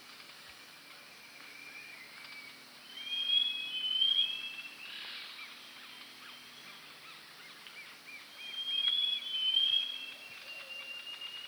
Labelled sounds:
Blue-necked Jacamar (Galbula cyanicollis)